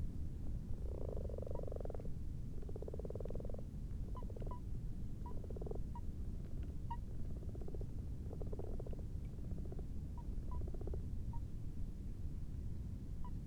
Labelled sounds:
Common Frog (Rana temporaria)
- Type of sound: advertisement call